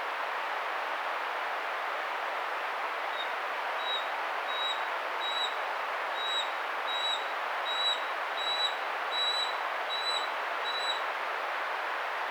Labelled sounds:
Harris's Hawk (Parabuteo unicinctus)